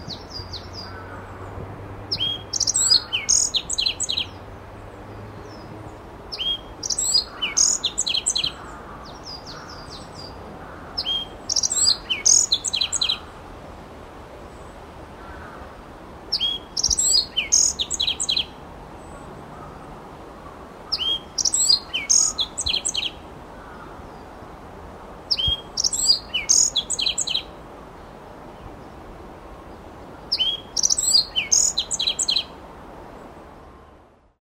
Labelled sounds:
Black-faced Bunting (Emberiza spodocephala)
- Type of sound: song